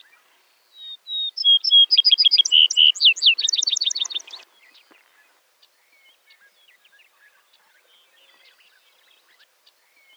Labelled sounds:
Vesper Sparrow (Pooecetes gramineus)
- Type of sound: song